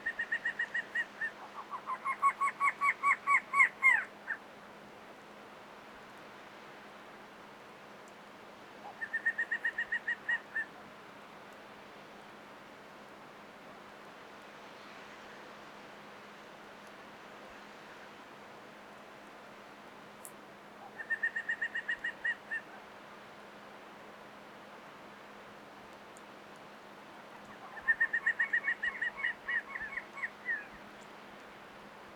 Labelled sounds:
Koepcke's Screech Owl (Megascops koepckeae)
- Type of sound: song